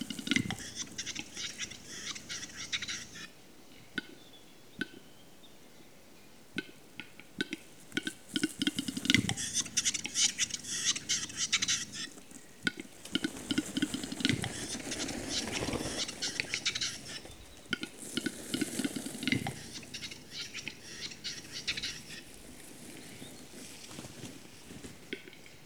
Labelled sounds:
Western Capercaillie (Tetrao urogallus)
- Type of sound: song